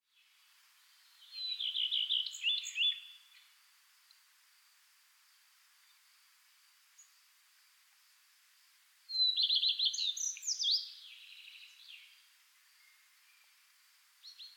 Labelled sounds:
Common Redstart (Phoenicurus phoenicurus)
- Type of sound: song
- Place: Noteć Forest, Greater Poland Voivodeship, Poland
- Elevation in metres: 70
- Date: 2022-06-19 6:40